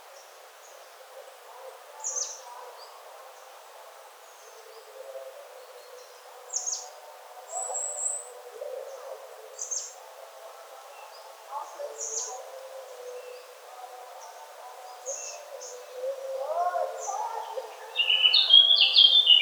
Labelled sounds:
Marsh Tit (Poecile palustris)
- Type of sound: call